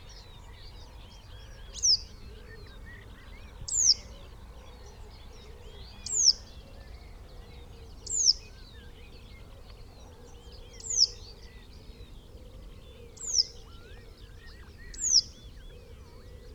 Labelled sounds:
Western Yellow Wagtail (Motacilla flava)
- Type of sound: call